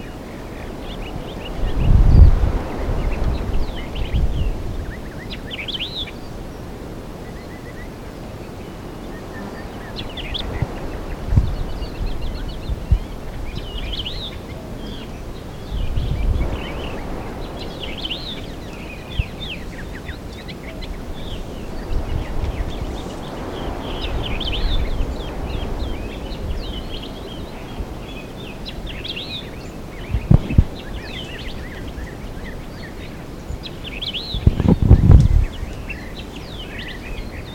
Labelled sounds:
White-eyed Vireo (Vireo griseus)
- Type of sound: song